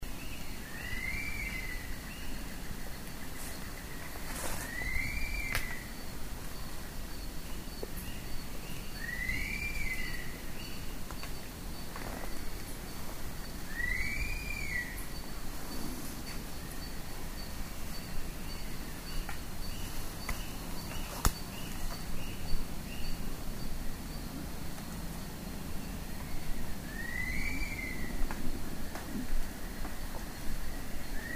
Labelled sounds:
Scaly-breasted Kingfisher (Actenoides princeps)
- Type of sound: song
- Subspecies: princeps
- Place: Gunung Ambang, Sulawesi, Indonesia
- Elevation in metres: 1300
- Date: 2011-08-17 06:00